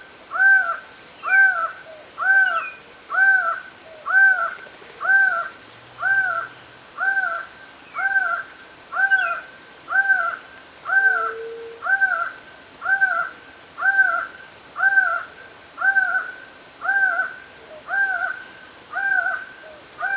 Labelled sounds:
Laughing Falcon (Herpetotheres cachinnans)